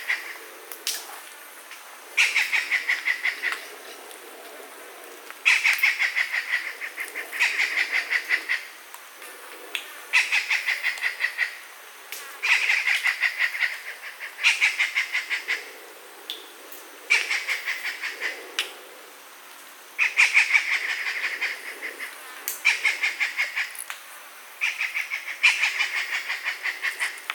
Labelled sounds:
Stork-billed Kingfisher (Pelargopsis capensis)
- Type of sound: call